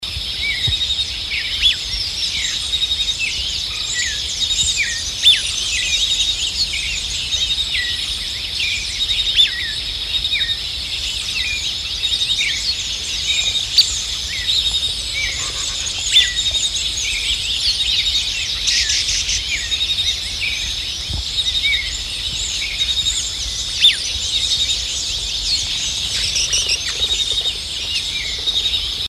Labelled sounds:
Lesser Elaenia (Elaenia chiriquensis)
- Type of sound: call
- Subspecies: albivertex
- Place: Zamora-Chinchipe: SE Zumba: turnoff to Chito on La Chonta - El Chorro road, Ecuador
- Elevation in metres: 1150
- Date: 2003-02-09 06:10
- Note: Id. uncertain (not collected). In mixture of humid and dry forest patches, and pasture